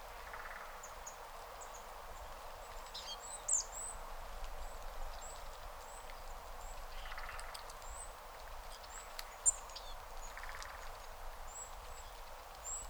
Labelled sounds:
Marsh Tit (Poecile palustris)
- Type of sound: call